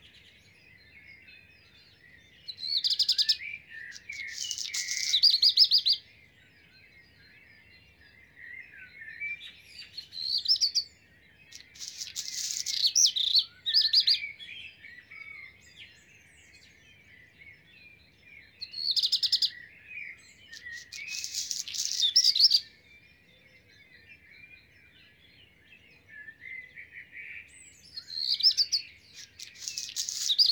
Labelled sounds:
Black Redstart (Phoenicurus ochruros)
- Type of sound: song